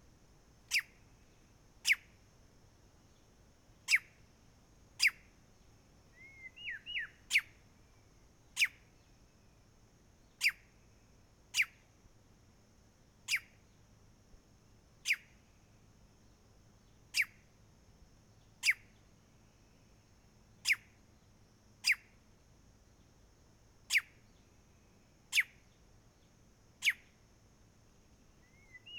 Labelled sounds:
White-lined Antbird (Myrmoborus lophotes)
- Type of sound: ? song